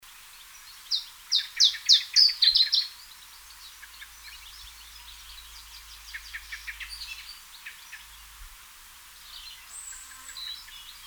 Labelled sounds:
Iberian Chiffchaff (Phylloscopus ibericus)
- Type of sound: song
- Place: Ervedal, Avis, Portalegre, Portugal
- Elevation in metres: 200
- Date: 2020-04-01 11:00